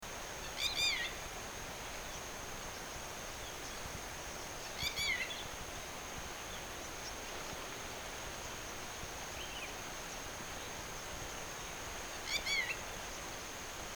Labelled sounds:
Red-wattled Lapwing (Vanellus indicus)
- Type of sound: call
- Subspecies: atronuchalis
- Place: Andong Bor Community Forest, Oddar Meanchey Province, Cambodia
- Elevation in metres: 60
- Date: 2010-11-08 11:35